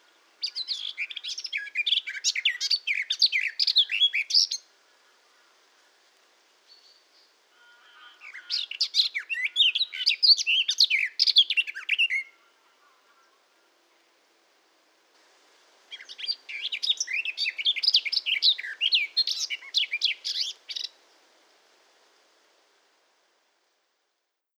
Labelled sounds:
Garden Warbler (Sylvia borin)
- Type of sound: song